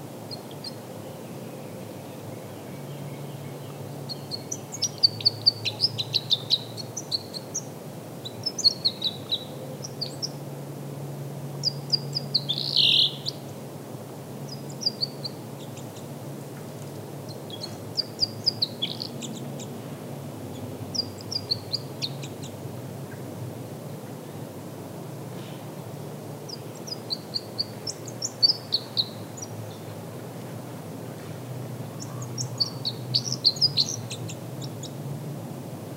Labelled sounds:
Red Crossbill (Loxia curvirostra)
- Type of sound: song